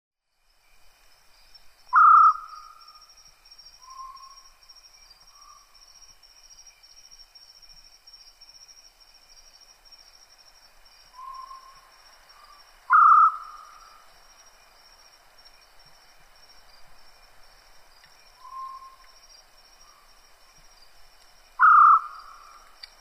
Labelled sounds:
Arabian Scops Owl (Otus pamelae)
- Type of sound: call, flight call, song
- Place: Khasur, Dhofar Governorate, Oman
- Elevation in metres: 260
- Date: 2023-01-25 18:30